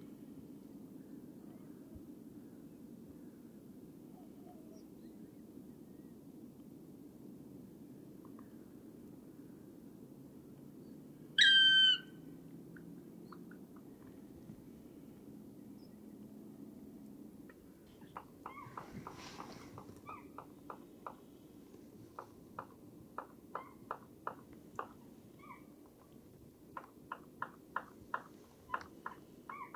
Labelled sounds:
Black Woodpecker (Dryocopus martius)